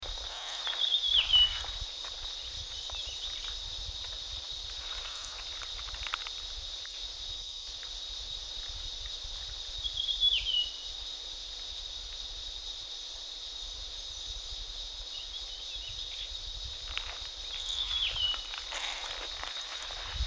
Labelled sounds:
Rufous Sibia (Heterophasia capistrata)
- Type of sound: song
- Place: pangot uttarakhand, India
- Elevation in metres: 2200
- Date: 2016-04-05 11:00